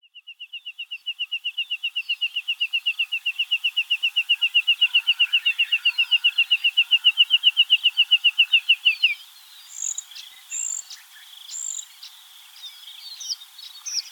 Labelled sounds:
Kalahari Scrub Robin (Cercotrichas paena)
- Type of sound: Cattle, subsong
- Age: adult
- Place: JB Marks Local Municipality (near Potchefstroom), Southern DC, North West, South Africa
- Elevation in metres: 1400
- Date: 2021-01-24 05:30
- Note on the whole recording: Perched on high tension wires while singing